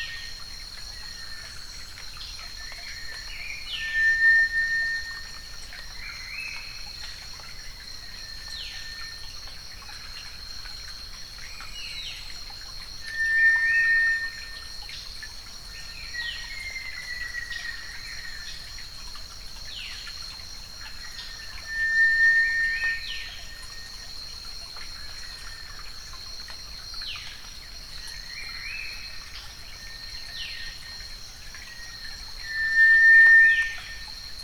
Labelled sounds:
Cinereous Tinamou (Crypturellus cinereus)
- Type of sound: song